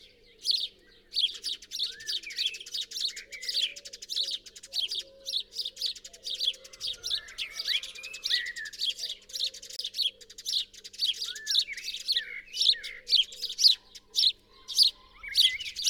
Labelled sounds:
House Sparrow (Passer domesticus)
- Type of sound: call
- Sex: female, male
- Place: Ryedale District (near Helperthorpe), North Yorkshire, England, United Kingdom
- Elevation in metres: 80
- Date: 2013-05-27 04:36
- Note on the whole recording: House sparrow soundscape ... not filtered ... parabolic